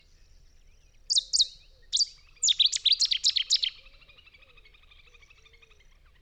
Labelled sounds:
Cetti's Warbler (Cettia cetti)
- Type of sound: song
- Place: Tierras de Cantalejo y Santa María la Real de Nieva (near Martín Muñoz de las Posadas), Segovia, Castile and León, Spain
- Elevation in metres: 850
- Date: 2022-03-18 18:00